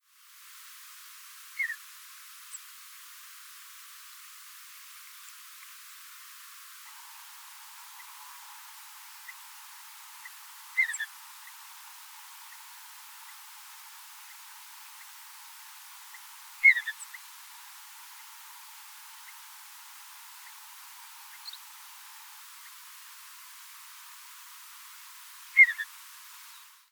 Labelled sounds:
Mountain Bluebird (Sialia currucoides)
- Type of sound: call
- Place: Goshen, Bingham County, Idaho, United States
- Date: 2011-05-14 14:52